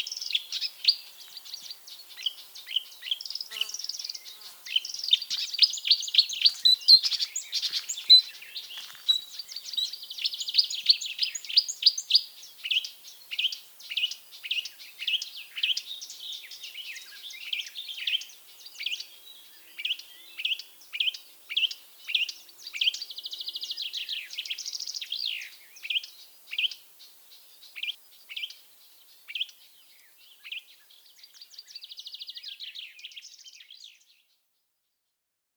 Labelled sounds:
Marsh Warbler (Acrocephalus palustris)